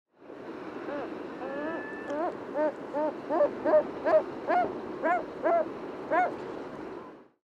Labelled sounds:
Slaty-backed Gull (Larus schistisagus)